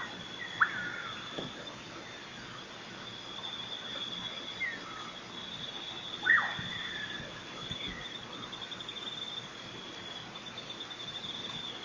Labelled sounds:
Pauraque (Nyctidromus albicollis)
- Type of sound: calls? song?